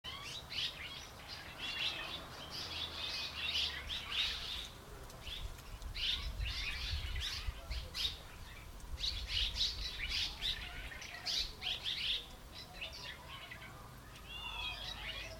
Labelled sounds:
Red-rumped Swallow (Cecropis daurica)
- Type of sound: call, flight call, song
- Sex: female, male
- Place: Santa María de Trassierra, Córdoba, Andalucía, Spain
- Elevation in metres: 400
- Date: 2017-08-20